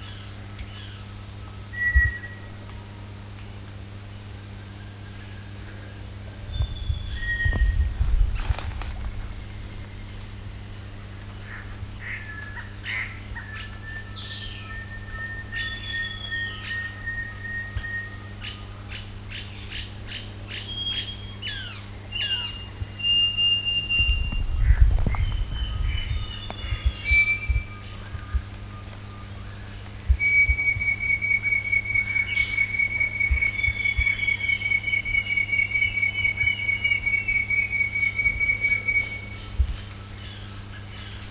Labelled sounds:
Southern Nightingale-Wren (Microcerculus marginatus)
- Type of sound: song